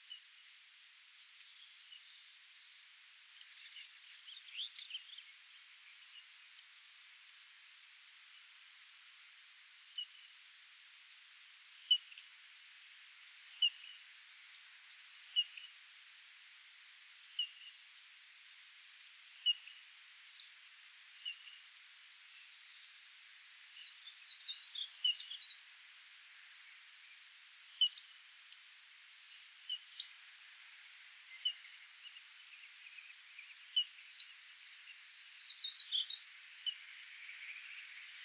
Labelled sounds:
Painted Bunting (Passerina ciris)